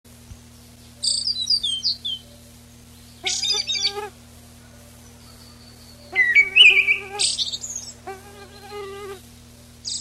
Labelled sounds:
Eyebrowed Thrush (Turdus obscurus)
- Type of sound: song
- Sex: male
- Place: Irkutsky District, Irkutskaya oblast', Russian Federation
- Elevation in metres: 600
- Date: 1991-06-19 19:30